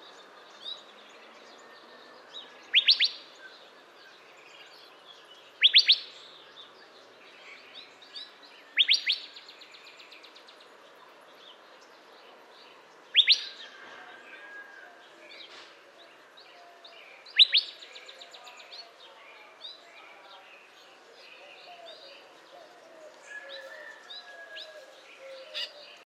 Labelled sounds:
Curve-billed Thrasher (Toxostoma curvirostre)
- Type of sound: call